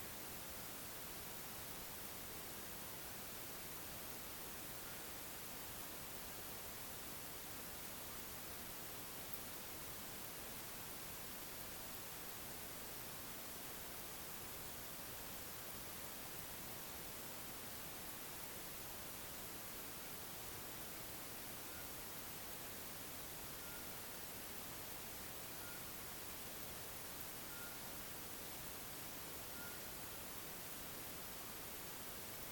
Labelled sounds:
Eurasian Pygmy Owl (Glaucidium passerinum)
- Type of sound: song